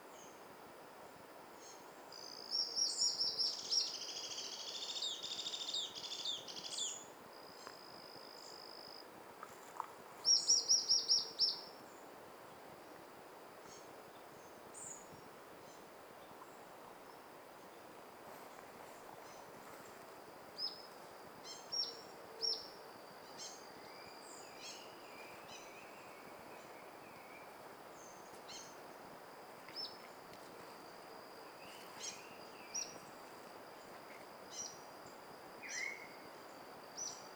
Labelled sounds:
Grey Elaenia (Myiopagis caniceps)
- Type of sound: call, song
- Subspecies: caniceps
- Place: Antônio Prado, Antônio Prado, Rio Grande do Sul, Brazil
- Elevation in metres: 650
- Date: 2019-05-23 16:30